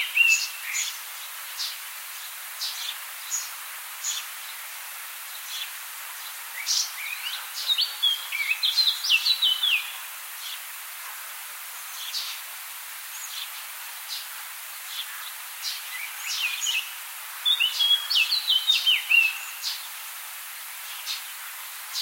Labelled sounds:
Eurasian Blackcap (Sylvia atricapilla)
- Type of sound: song